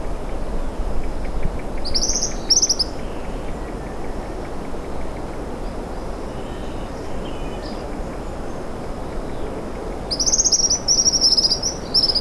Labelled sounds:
Tropical Kingbird (Tyrannus melancholicus)
- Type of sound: song
- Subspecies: melancholicus
- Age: adult
- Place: Distrito Metropolitano de Quito, Pichincha, Parroquia Nanegalito, Nueva Granada, Hacienda Los Yumbos, Ecuador
- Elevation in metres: 1600
- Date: 2024-01-06 07:34